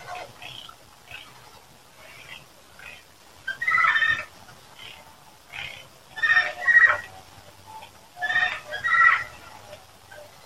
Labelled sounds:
Eurasian Jay (Garrulus glandarius)